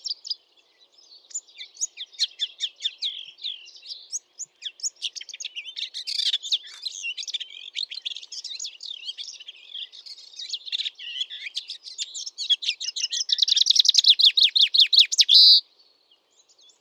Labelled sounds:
Red-backed Shrike (Lanius collurio)
- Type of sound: song